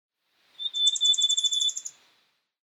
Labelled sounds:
Rufous Sibia (Heterophasia capistrata)
- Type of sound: call, song
- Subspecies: nigriceps
- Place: Chentang, Rikaze Shi, Xizang Zizhiqu, China
- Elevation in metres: 2500
- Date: 2020-10-16 09:30